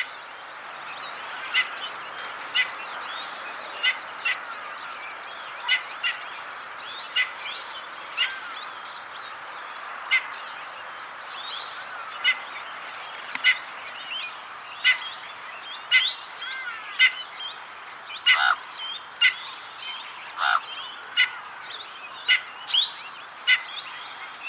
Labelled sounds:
Cape Spurfowl (Pternistis capensis)
- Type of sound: birds